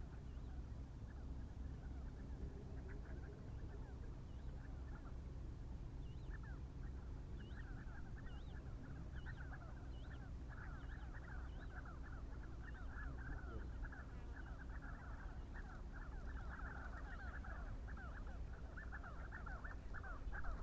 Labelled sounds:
Spotted Sandgrouse (Pterocles senegallus)
- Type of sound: call